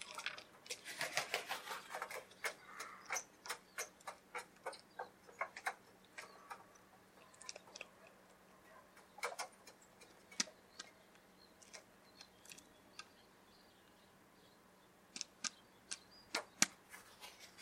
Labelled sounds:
Hooded Crow (Corvus cornix)